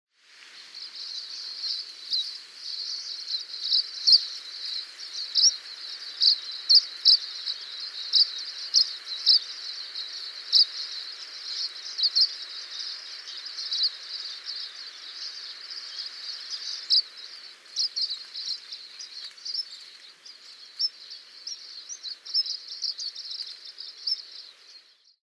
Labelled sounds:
Orange-breasted Waxbill (Amandava subflava)
- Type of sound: call
- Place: Mkushi farm region, Central province, Zambia
- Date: 2017-12-15 10:00